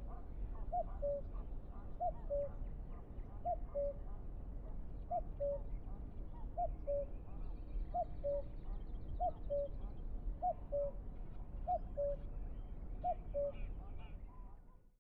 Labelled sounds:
Common Cuckoo (Cuculus canorus)
- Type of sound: song